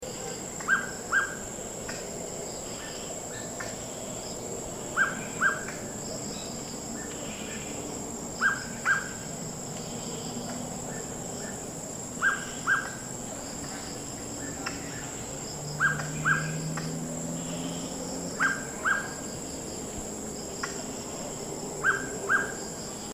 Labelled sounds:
Hooded Pitta (Pitta sordida)
- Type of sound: call
- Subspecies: mulleri
- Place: Sepilok Forest Edge Resort, Sepilok, Sabah, Borneo, Malaysia
- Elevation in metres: 30
- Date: 2009-10-13 13:00